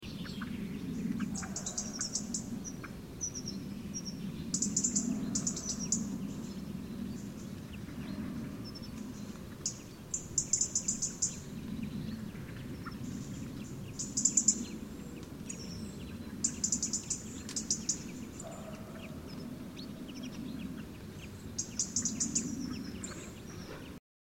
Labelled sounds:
European Robin (Erithacus rubecula)
- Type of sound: call
- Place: Brénod, Ain, Auvergne-Rhône-Alpes, France
- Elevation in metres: 950
- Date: 2018-10-13 08:00